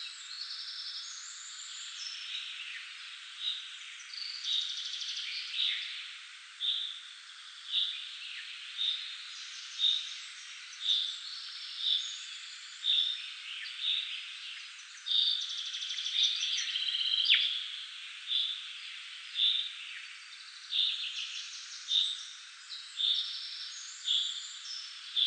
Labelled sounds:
Common Chaffinch (Fringilla coelebs)